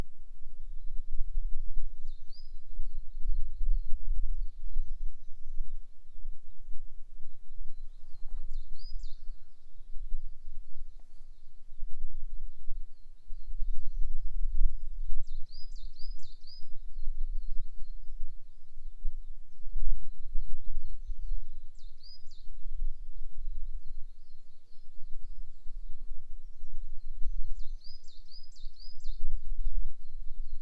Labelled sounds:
Coal Tit (Periparus ater)
- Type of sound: call
- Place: Gúdar-Javalambre (near Casas del Cerrito), Teruel, Aragón, Spain
- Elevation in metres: 1000
- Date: 2021-12-24 08:00